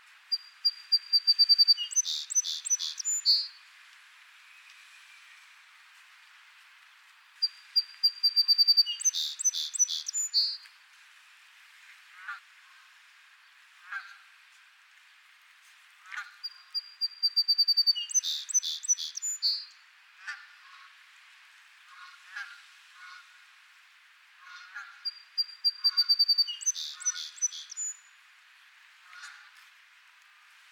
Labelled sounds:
Song Sparrow (Melospiza melodia)
- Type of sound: song
- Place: Hoboken, Hudson County, New Jersey, United States
- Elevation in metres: 0
- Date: 2017-04-21 08:00
- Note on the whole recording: territorial male, singing from lamp post in heavily urban / industrial brownfield site